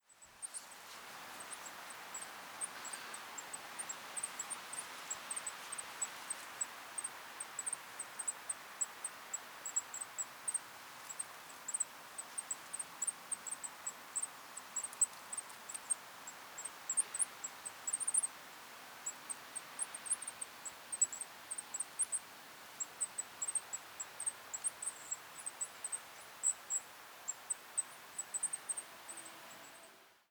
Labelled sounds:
Goldcrest (Regulus regulus)
- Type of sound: call
- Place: Great Britain (near Oxford), Oxfordshire, England, United Kingdom
- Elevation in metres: 70
- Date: 2020-02-22 10:33
- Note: A few birds foraging in the garden, high pass filter 6000 Hz 6 dB, ZOOM H1n